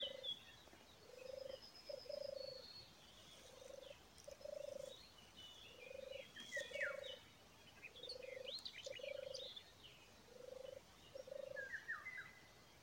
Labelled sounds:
European Turtle Dove (Streptopelia turtur)
- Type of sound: song
- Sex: male
- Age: adult
- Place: Kupina, Općina Oprisavci, Brodsko-posavska županija, Croatia
- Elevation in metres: 80
- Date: 2020-05-08 10:00